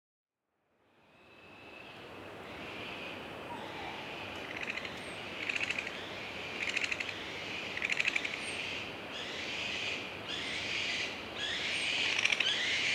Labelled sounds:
Australian Masked Owl (Tyto novaehollandiae)
- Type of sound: call
- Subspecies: castanops
- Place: Mountain Valley Private Nature Reserve, Loongana, Tasmania, Australia
- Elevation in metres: 360
- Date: 2020-11-23 22:30
- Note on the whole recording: Rasping calls and chatter from two birds interacting. Based on similar recordings, one is possibly a juvenile bird begging